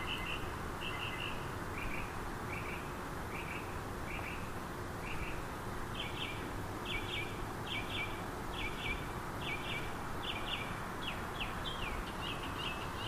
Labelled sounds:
Northern Mockingbird (Mimus polyglottos)
- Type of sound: song